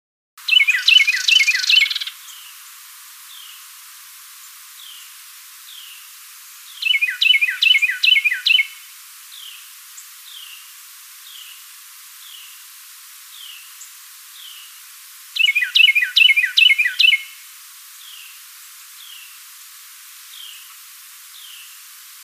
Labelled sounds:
Carolina Wren (Thryothorus ludovicianus)
- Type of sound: call, duet, song
- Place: Palmer property (near Warrensburg), Johnson County, Missouri, United States
- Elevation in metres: 260
- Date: 2020-12-22 11:00